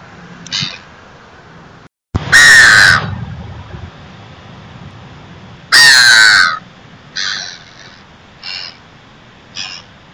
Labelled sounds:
Grey-headed Gull (Chroicocephalus cirrocephalus)
- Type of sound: call